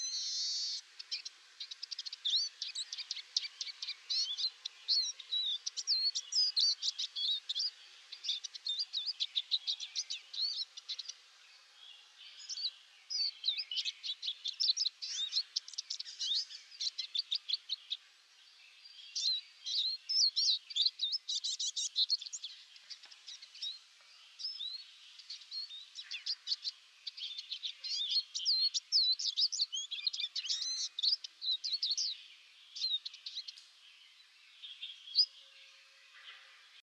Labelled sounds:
Eurasian Siskin (Spinus spinus)
- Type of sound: song